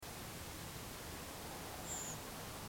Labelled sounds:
Redwing (Turdus iliacus)
- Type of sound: nocturnal flight call
- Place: Leno, Provincia di Brescia, Lombardia, Italy
- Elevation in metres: 70
- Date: 2021-10-11 23:30